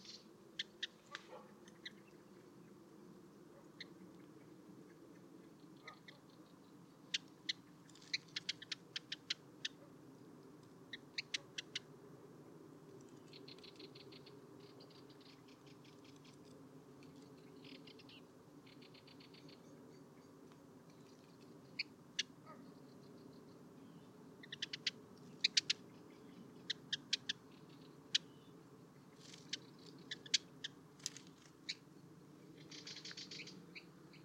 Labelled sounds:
Sardinian Warbler (Curruca melanocephala)
- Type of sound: call